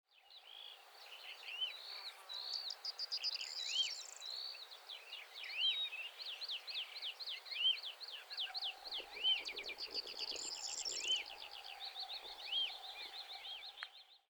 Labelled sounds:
Woodlark (Lullula arborea)
- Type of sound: flight call
- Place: Gmina Krzynowłoga Mała (near Morawy Wielkie), przasnyski, mazowieckie, Poland
- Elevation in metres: 160
- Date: 2016-05-28 08:00